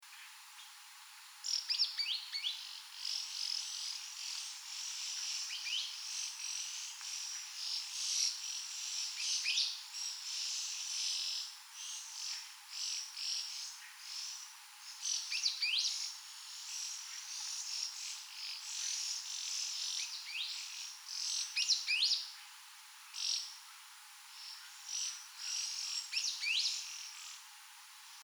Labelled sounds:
Yellow-green Grosbeak (Caryothraustes canadensis)
- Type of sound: Contact call, song
- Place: Reserva Ecológica dos Petroleiros, Tinguá, Nova Iguaçu, RJ, Brazil
- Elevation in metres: 80
- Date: 2015-03-29 10:30
- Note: A flock ( 6 - 7 birds) foraging in the canopy